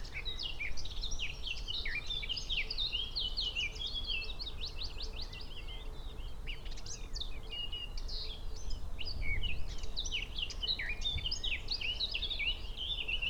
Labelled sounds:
Eurasian Blackcap (Sylvia atricapilla)
- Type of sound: song